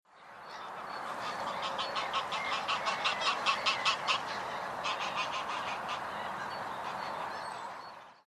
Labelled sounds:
Greylag Goose (Anser anser)
- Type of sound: call
- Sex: female, male
- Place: Genneper Parken, Eindhoven, Noord-Brabant, Netherlands
- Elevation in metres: 20
- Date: 2020-03-16 06:21